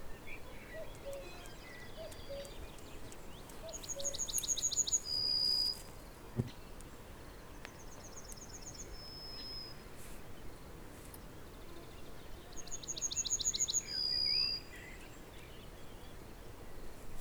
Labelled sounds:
Yellowhammer (Emberiza citrinella)
- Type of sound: song
- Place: Bratislava, Bratislava IV, Bratislava Region, Slovakia
- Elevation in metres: 140
- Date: 2023-06-01 20:30